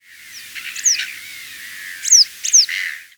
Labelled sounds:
Western Yellow Wagtail (Motacilla flava)
- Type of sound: flight call
- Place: Tarifa, Spain
- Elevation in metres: 30
- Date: 2015-03-31 12:30